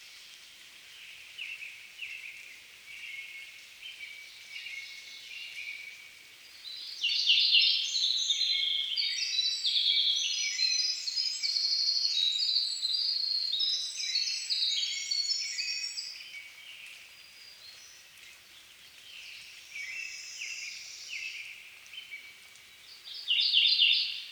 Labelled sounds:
Mourning Warbler (Geothlypis philadelphia)
- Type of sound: song